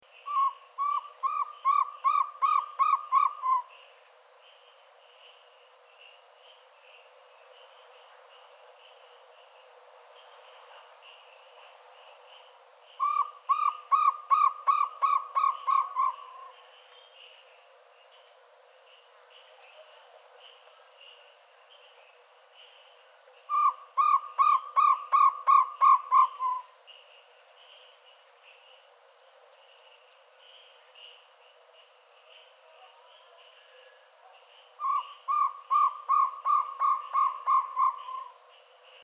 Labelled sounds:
Jungle Owlet (Glaucidium radiatum)
- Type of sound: call, song
- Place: Aldona, North Goa, Goa, India
- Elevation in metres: 0
- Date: 2012-07-01 19:23